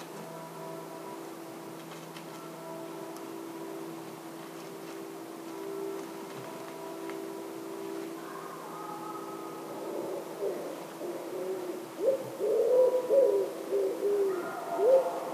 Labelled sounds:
Common Wood Pigeon (Columba palumbus)
- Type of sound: song